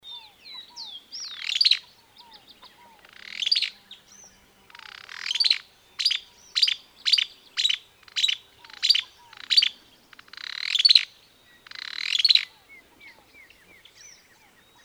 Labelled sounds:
Tawny-crowned Pygmy Tyrant (Euscarthmus meloryphus)
- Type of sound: Song
- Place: Palmeiras, Chapada Diamantina, Bahia., Brazil
- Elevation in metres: 800
- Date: 2001-11-21 05:50
- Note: Caatinga. This is Song A in our DVD-ROM 'Birds of Brazil'